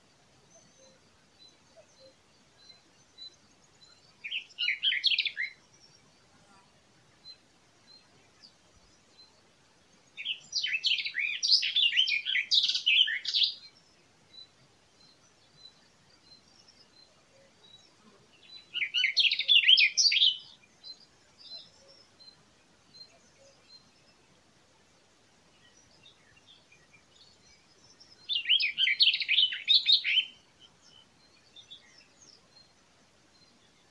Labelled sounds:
Barred Warbler (Curruca nisoria)
- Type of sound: song